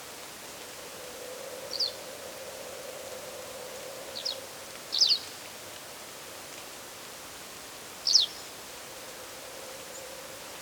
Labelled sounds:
Eurasian Skylark (Alauda arvensis)
- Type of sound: nocturnal flight call
- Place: Arrondissement de Montbard (near Chassey), Côte-d'Or, Bourgogne-Franche-Comté, France
- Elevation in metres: 300
- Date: 2022-10-12 03:11